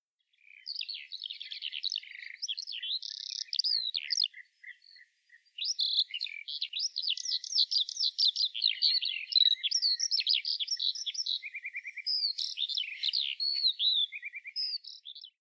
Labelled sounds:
Eurasian Skylark (Alauda arvensis)
- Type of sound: flight song
- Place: near Marnheim, Rheinland-Pfalz, Germany
- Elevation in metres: 280
- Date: 2017-06-03 15:29